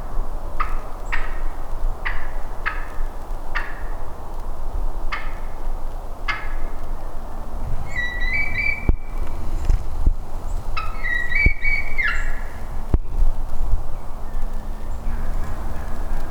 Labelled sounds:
Wild Turkey (Meleagris gallopavo)